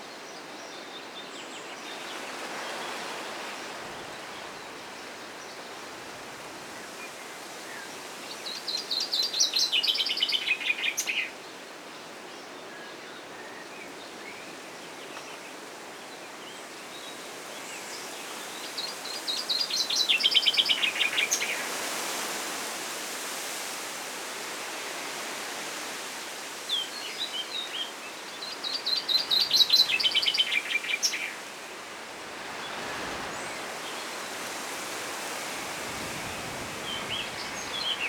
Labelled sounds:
Common Chaffinch (Fringilla coelebs)
- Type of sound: song